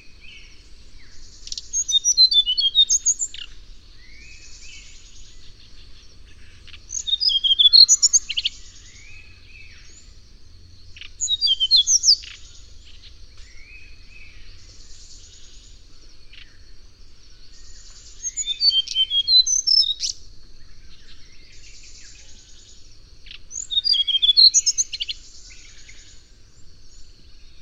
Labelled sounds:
Tickell's Blue Flycatcher (Cyornis tickelliae)
- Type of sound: song